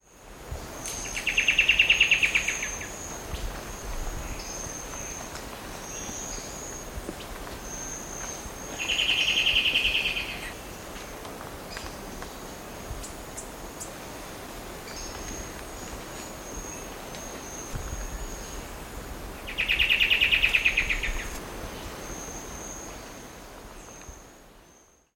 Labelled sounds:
Roraiman Antwren (Herpsilochmus roraimae)
- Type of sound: song
- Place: La Escalera, Bolívar, Venezuela
- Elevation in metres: 1400
- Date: 2012-04-25 00:00